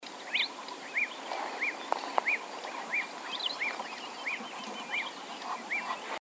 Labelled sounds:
Black-backed Puffback (Dryoscopus cubla)
- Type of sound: song
- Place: Marloth Park, Mpumalanga, South Africa
- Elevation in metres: 240
- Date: 2018-11-19 06:00